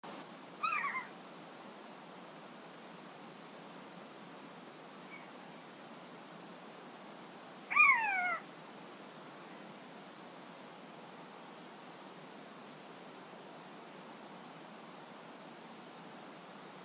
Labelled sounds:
Eurasian Jay (Garrulus glandarius)
- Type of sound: call
- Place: Siebentischwald, Augsburg, Bavarian Swabia, Bavaria, Germany
- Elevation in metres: 500
- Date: 2017-02-18 14:00
- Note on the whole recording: "buzzard call & call" -- in riverside forest -- sound was trapped - habi: 'r..we.brom-IN1'